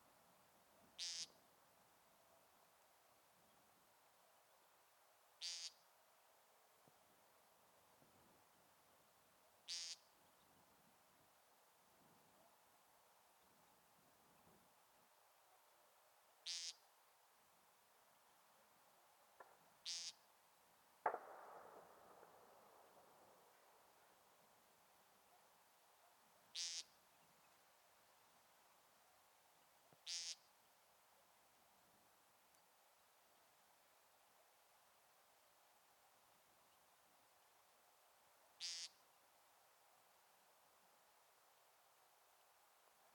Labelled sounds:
American Woodcock (Scolopax minor)
- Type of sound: call